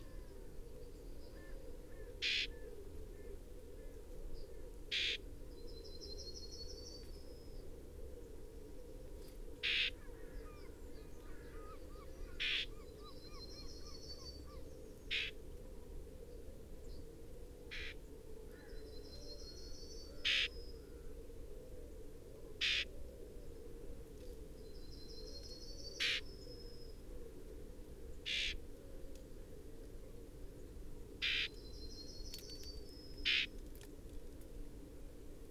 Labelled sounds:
Common Whitethroat (Curruca communis)
- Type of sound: call
- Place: Ryedale District (near Helperthorpe), North Yorkshire, England, United Kingdom
- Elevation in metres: 80
- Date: 2017-08-01 06:10